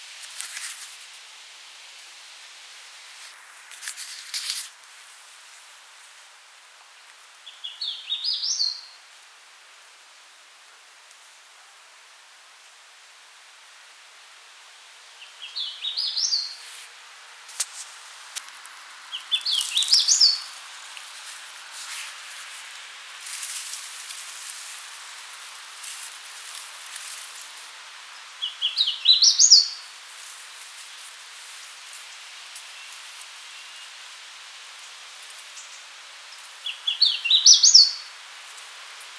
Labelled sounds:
Hooded Warbler (Setophaga citrina)